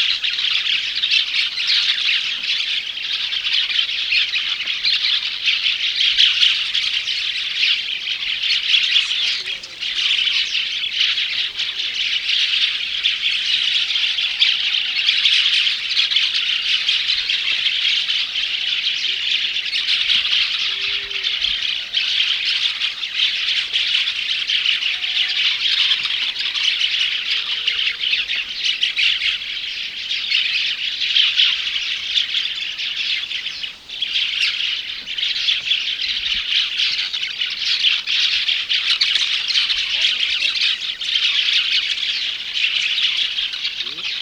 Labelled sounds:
South African Cliff Swallow (Petrochelidon spilodera)
- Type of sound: call